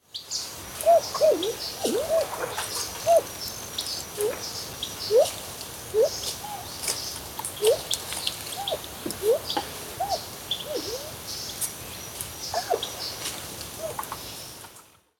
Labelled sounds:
Siamese Fireback (Lophura diardi)
- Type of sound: call
- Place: Thailand-, Thailand
- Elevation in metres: 900
- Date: 2017-12-04 08:30